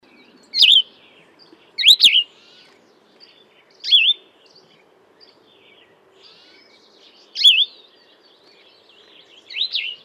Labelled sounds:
Cassin's Vireo (Vireo cassinii)
- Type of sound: song
- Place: Big Trees Grove, Placer County, California, United States
- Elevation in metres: 1600
- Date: 2018-07-02 06:42